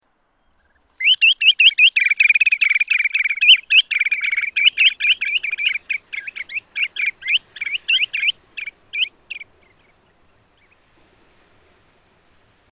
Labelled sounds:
White-bellied Seedsnipe (Attagis malouinus)
- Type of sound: call
- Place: Garibaldi Pass, Tierra del Fuego, Argentina
- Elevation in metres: 640
- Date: 2011-11-01 14:00
- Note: calls from a pair of birds flushing